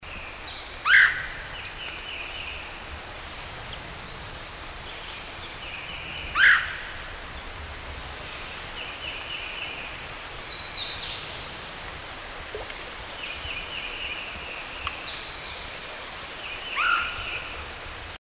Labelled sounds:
Red-headed Woodpecker (Melanerpes erythrocephalus)
- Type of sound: song
- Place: United States Cherohala Skyway, Rafter Road Wetland, Tennessee, United States
- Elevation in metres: 550
- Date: 2013-05-23 09:30